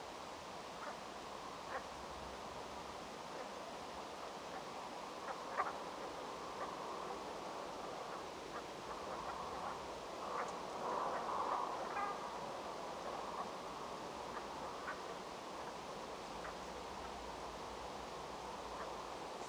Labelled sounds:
Brant Goose (Branta bernicla)
- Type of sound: nocturnal flight call
- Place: Cours Vertes (near Raizeux), Yvelines, Île-de-France, France
- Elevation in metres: 130
- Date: 2023-03-29 02:00